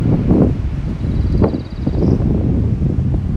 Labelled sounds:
Orange-crowned Warbler (Leiothlypis celata)
- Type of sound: song
- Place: Point Arena, Mendocino County, California, United States
- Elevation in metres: 30
- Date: 2020-03-31 15:30
- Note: We heard and briefly saw this warbler-sized bird on bushes near the edge of the road overlooking the bluff. We didn't have a good sighting but my daughter says she saw a bright yellow body. Song is a trill with an ascending end, repeated every 10-15 seconds